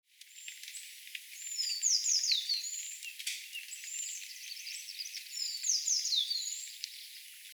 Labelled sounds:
Western Citril (Crithagra frontalis)
- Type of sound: call
- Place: Gwassi Hills, Kenya
- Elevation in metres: 2200
- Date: 2015-10-29 16:30